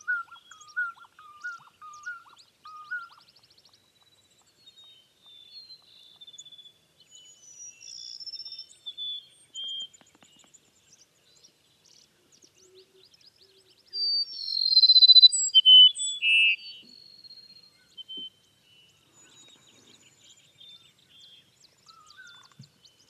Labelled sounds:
Cassin's Sparrow (Peucaea cassinii)
- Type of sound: song